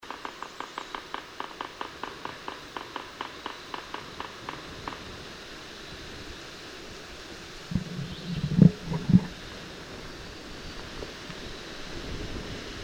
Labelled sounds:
Yellow-bellied Sapsucker (Sphyrapicus varius)
- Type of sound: drumming
- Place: Luyben Mainline Access Road, Liard Highway, British Columbia, Canada
- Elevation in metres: 500
- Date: 2014-06-15 14:45
- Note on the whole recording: 1st recording at this site; ID confirmed later visually and vocally, but American 3-toed also seen in area, and faint playback of that species between 2nd and 3rd sapsucker drums